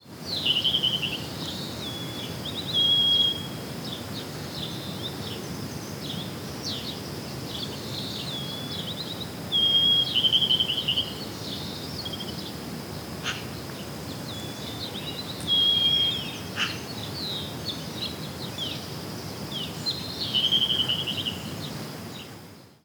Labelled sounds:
Spotless Starling (Sturnus unicolor)
- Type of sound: song
- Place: Lagoa da Aldeia Nova, Vila Real de Santo António, Faro, Portugal
- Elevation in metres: 0
- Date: 2021-03-29 18:08